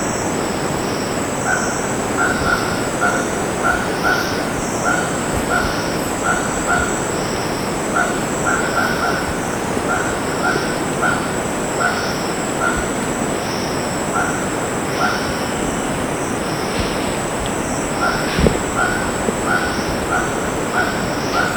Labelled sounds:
Long-billed Crow (Corvus validus)
- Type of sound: call
- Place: Kali Batu Putih, Halmahera, Indonesia
- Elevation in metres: 90
- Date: 1997-07-31